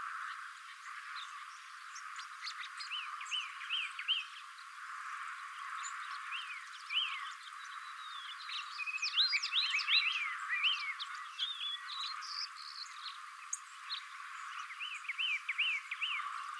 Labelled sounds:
Canyon Towhee (Melozone fusca)
- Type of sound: song